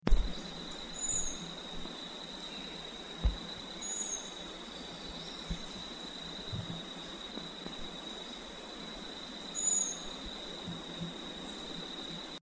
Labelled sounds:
Chestnut-backed Tanager (Stilpnia preciosa)
- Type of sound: song
- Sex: male
- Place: Buri, São Paulo State, Brazil
- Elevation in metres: 600
- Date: 2011-07-01 07:00